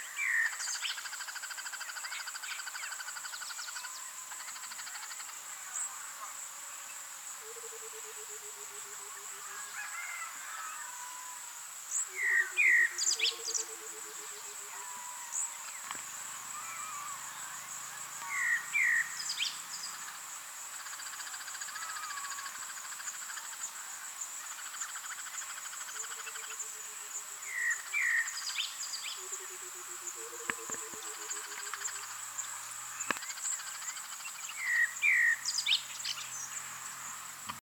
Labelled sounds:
Bare-eyed Thrush (Turdus tephronotus)
- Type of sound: song